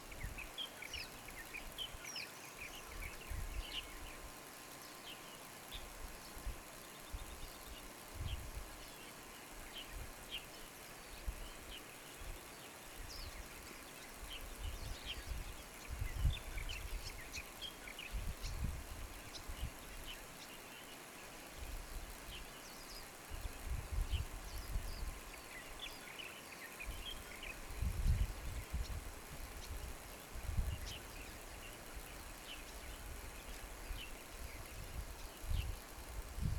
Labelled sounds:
Pacific Swallow (Hirundo tahitica)
- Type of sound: flight call
- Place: Taiwan, Tainan City
- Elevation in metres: 50
- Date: 2013-03-17 06:00
- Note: Two types of flight call, starting with the higher pitched "chew" between 3,500-7,000 Hz at 00:00 and 00:02, and the lower and slightly chirping "tze" between 2,000-8,000 Hz better heard after 00:18